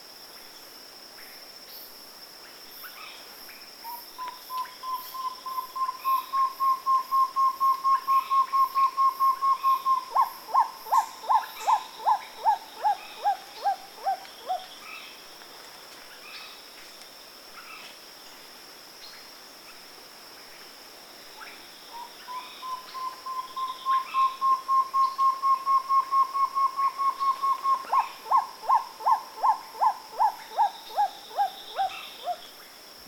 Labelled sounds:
Short-tailed Antthrush (Chamaeza campanisona)